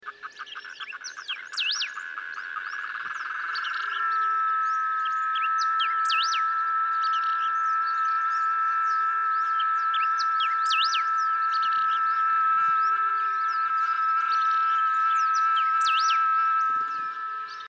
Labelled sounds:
Golden-billed Saltator (Saltator aurantiirostris)
- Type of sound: dawn song
- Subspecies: hellmayri
- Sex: male
- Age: adult
- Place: Reserva Paraba Frente Roja (Armonia), Departamento de Cochabamba, Bolivia
- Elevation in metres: 1500
- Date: 2021-11-21 05:12
- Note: song at dawn almost immediately drowned out by cicadas; these were its first songs of the morning